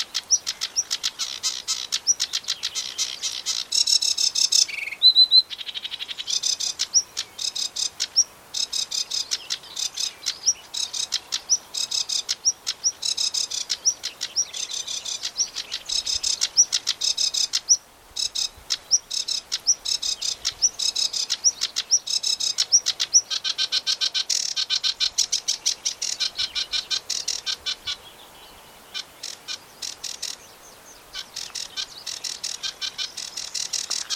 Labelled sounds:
Sedge Warbler (Acrocephalus schoenobaenus)
- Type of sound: song